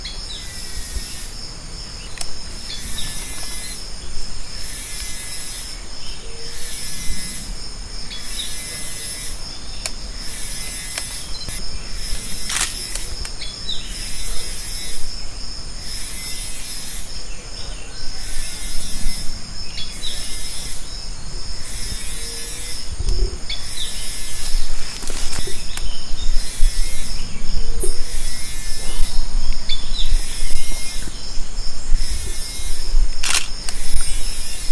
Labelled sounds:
Striolated Manakin (Machaeropterus striolatus)
- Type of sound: song
- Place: vereda Pajonal, Anorí, Antioquia, Colombia
- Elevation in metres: 1100
- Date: 2016-04-06 07:00